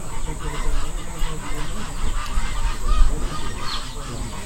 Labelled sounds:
Chestnut-winged Chachalaca (Ortalis garrula)
- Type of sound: song
- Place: San José de Uré, San José de Uré, Córdoba, Colombia
- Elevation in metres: 80
- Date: 2016-08-17 08:00
- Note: Probably same flock of the other recordings.Same habitat features